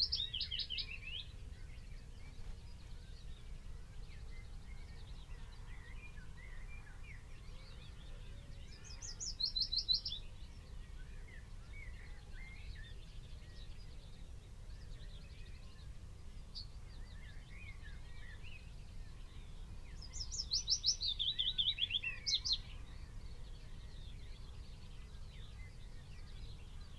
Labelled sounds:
Willow Warbler (Phylloscopus trochilus)
- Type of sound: song